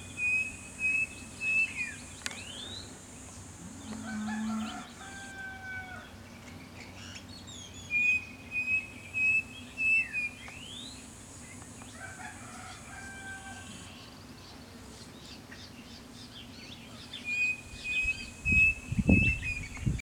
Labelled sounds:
Striped Cuckoo (Tapera naevia)
- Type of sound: song